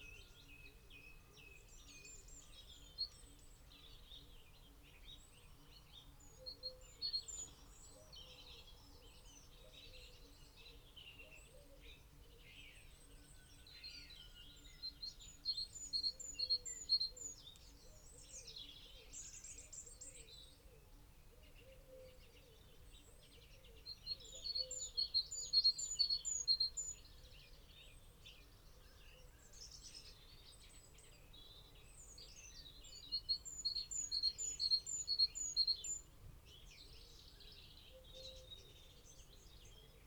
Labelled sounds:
Great Tit (Parus major)
- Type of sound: song